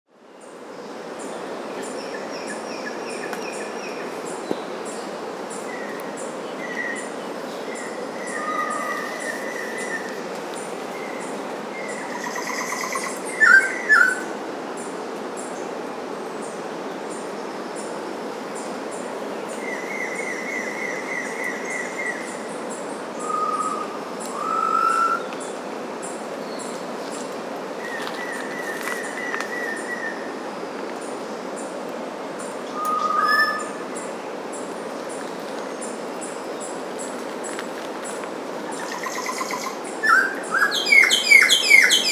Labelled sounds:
Subtropical Cacique (Cacicus uropygialis)
- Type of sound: song
- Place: Copalinga Lodge, Zamora, Zamora Chinchipe, Ecuador
- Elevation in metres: 950
- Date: 2014-04-26 08:00